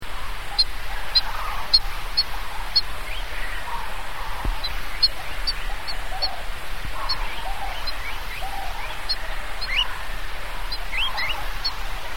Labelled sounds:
Red-backed Sierra Finch (Idiopsar dorsalis)
- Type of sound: call
- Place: Laguna Colorada, Potosí, Bolivia
- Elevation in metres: 4232
- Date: 1994-04-15 11:00